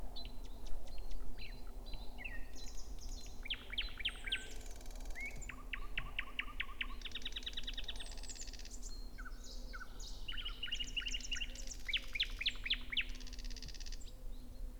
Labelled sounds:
Thrush Nightingale (Luscinia luscinia)
- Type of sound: song
- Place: Kristinelund, Mörbylånga Municipality, Kalmar län, Sweden
- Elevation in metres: 20
- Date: 2022-05-16 20:01